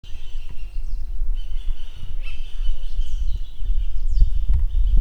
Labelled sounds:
Roadside Hawk (Rupornis magnirostris)
- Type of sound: call
- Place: The Lodge at Pico Bonito, Honduras
- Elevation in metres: 360
- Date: 2014-10-15 10:30